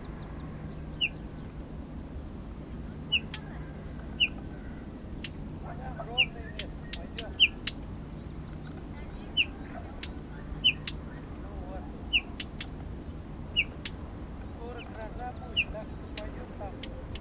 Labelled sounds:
Whinchat (Saxicola rubetra)
- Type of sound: alarm call